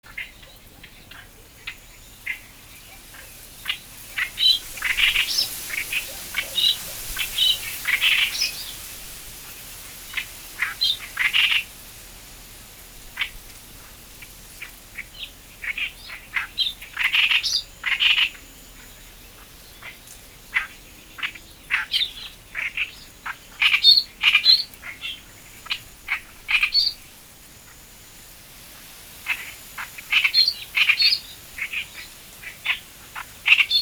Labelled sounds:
Clamorous Reed Warbler (Acrocephalus stentoreus)
- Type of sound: song
- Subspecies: brunnescens
- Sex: male
- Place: Kogon, Kagan District, Bukhara Province, Uzbekistan
- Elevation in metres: 240
- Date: 2014-05-07 15:30